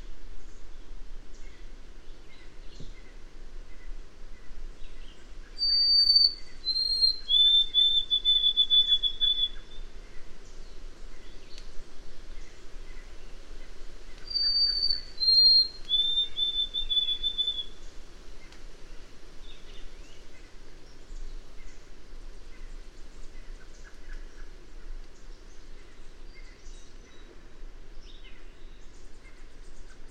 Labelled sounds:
White-throated Sparrow (Zonotrichia albicollis)